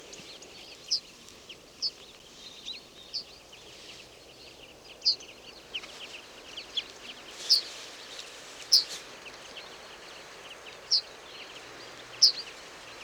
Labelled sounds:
Yellowhammer (Emberiza citrinella)
- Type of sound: call, flight call
- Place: Héliport CROSS Gris Nez (near Audinghen), Pas-de-Calais, Hauts-de-France, France
- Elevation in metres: 50
- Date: 2021-10-17 09:00